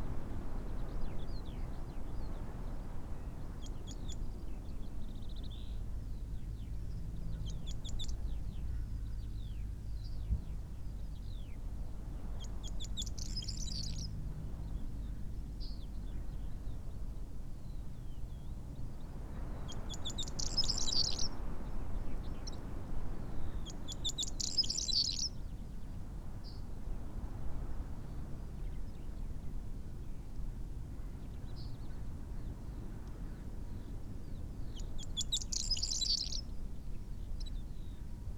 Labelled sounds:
Corn Bunting (Emberiza calandra)